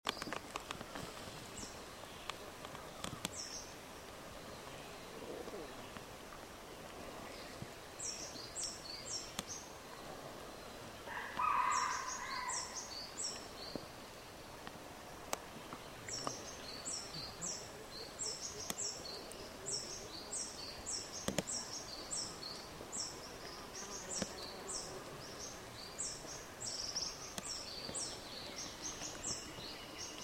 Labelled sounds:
Van Hasselt's Sunbird (Leptocoma brasiliana)
- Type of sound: song
- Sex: male
- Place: Tmat Boey, Preah Vihear Province, Cambodia
- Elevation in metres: 70
- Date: 2014-03-03 08:00
- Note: Male singing well from two flowering trees by the river